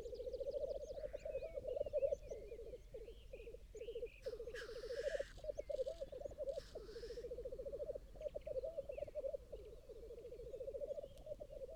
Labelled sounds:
Black Grouse (Lyrurus tetrix)